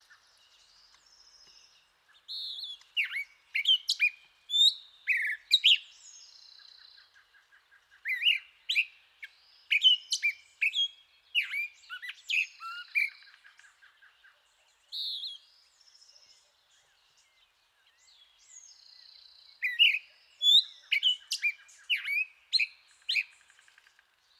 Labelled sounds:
Curve-billed Thrasher (Toxostoma curvirostre)
- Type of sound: song
- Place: MEX, Oax, oaxaca Jardin Botanico, Mexico
- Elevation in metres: 1600
- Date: 2023-05-28 05:57